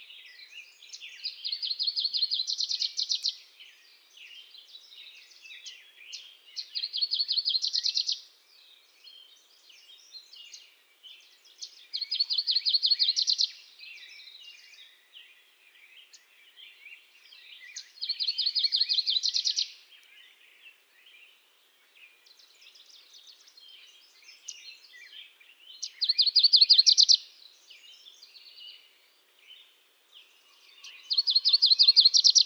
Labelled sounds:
Grace's Warbler (Setophaga graciae)